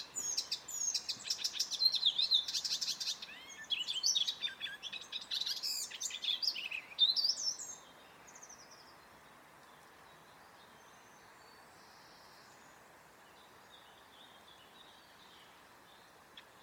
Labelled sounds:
Icterine Warbler (Hippolais icterina)
- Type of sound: song